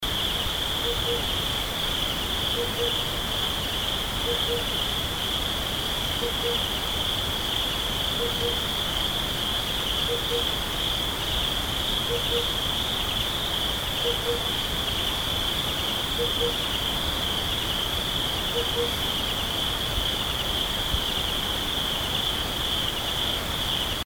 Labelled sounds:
Oriental Cuckoo (Cuculus optatus)
- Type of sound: song
- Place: Yunsen Waterfall, Sansia Township, Taipei County, Taiwan
- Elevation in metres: 450
- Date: 2009-05-06 04:40